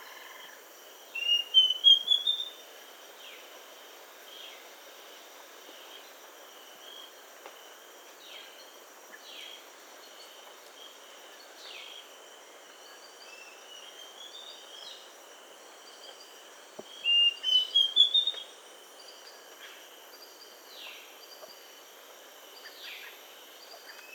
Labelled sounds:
Northern Chestnut-tailed Antbird (Sciaphylax castanea)
- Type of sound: song
- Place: Reserva Maycu, Nangaritza, Provincia de Zamora Chinchipe, Ecuador
- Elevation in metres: 1000
- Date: 2022-02-16 12:30